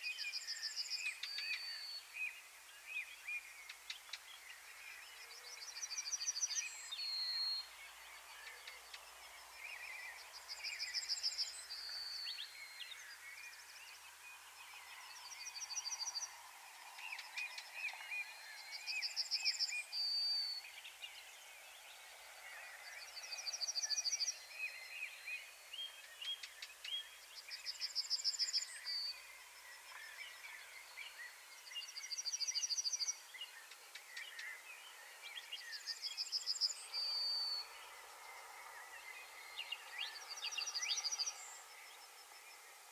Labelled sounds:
Yellowhammer (Emberiza citrinella)
- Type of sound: song